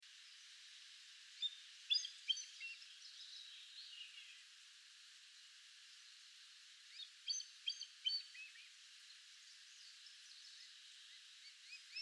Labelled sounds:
Common Black Hawk (Buteogallus anthracinus)
- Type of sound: call
- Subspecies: anthracinus
- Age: adult
- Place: Upper Eagle Creek, Greenlee County, Arizona, United States
- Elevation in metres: 1600
- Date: 2020-05-27 09:07
- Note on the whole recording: something of a duet; I could see one adult perched on a side limb of a pinyon on the slope across the canyon, and I could see when it was calling (bill wide open) and that the softer vocalizations were not coming from it; noisy stream between me and them; interval shortened at 6:56, aiming the mic more at the less emphasized bird of the prior (but more stream noise); interval shortened at 7:42, more of the same, including the apparent second bird, which flew toward me and then probably reacted to seeing me after 10:56 with loud calls (best single vocalization) before landing on the hillside behind me and opposite the other bird